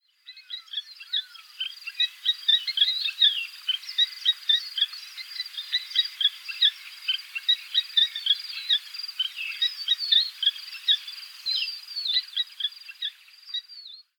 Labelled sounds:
Quailfinch (Ortygospiza atricollis)
- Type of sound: call
- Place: City of Matlosana, Southern DC, North West, South Africa
- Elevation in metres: 1400
- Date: 2020-03-21 05:30